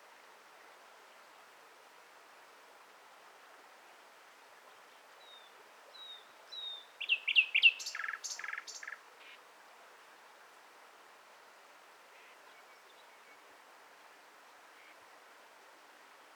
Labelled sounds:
Common Nightingale (Luscinia megarhynchos)
- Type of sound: song